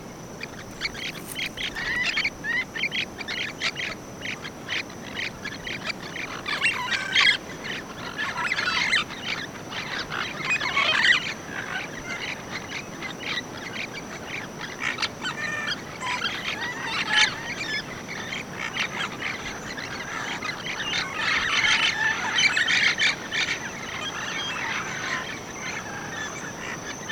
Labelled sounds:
Orange-winged Amazon (Amazona amazonica)
- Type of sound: flight call